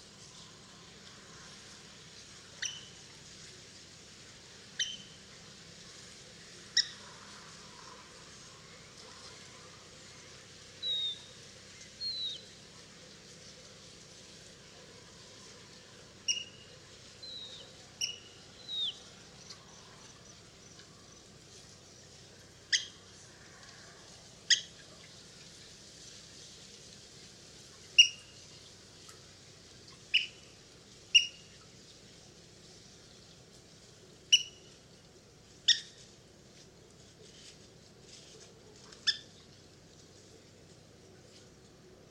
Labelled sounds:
Water Rail (Rallus aquaticus)